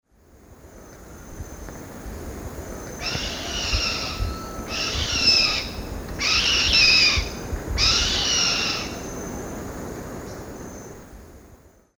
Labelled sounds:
Grey-backed Hawk (Pseudastur occidentalis)
- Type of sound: flight call, flight calls
- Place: Manabí: Río Ayampe, Ecuador
- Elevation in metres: 50